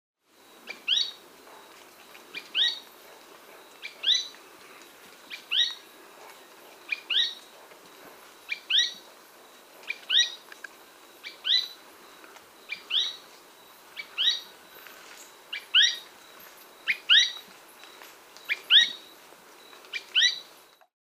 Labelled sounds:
Azara's Spinetail (Synallaxis azarae)
- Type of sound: song
- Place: Reserva Forestal el Palmar - Casa, Corregimiento de Juntas, Ibagué, Tolima, Colombia
- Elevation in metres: 2100
- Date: 2017-06-14 11:03